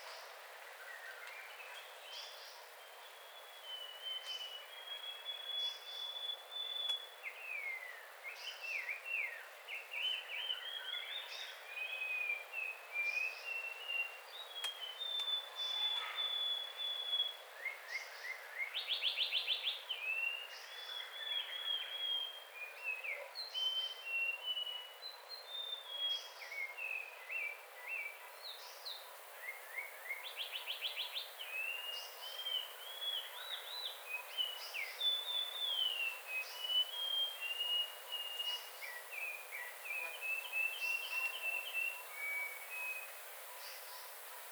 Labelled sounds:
Grey-winged Robin-Chat (Cossypha polioptera)